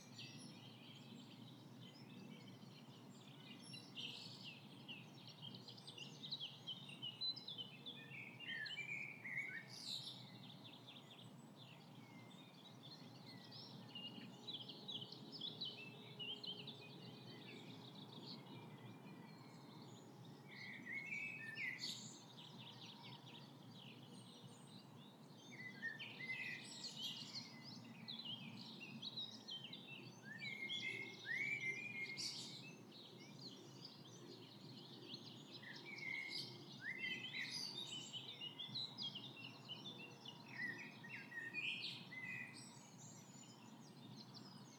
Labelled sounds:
Common Blackbird (Turdus merula)
- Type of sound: song